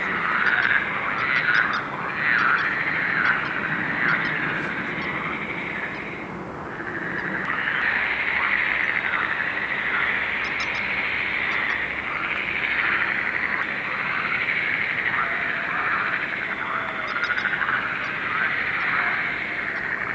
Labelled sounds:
Common Moorhen (Gallinula chloropus)
- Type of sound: flight call
- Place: Zabrze, Zabrze, śląskie, Poland
- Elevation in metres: 30
- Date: 2015-06-21 01:00
- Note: Bird was flying around little clearing. Recording not filtred, intervals cut. Frogs call in background